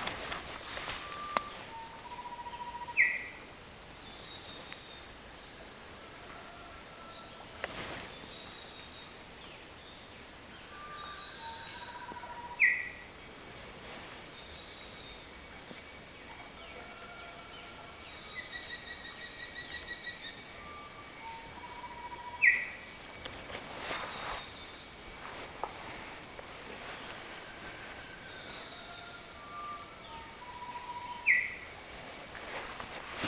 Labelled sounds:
Niceforo's Wren (Thryophilus nicefori)
- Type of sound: song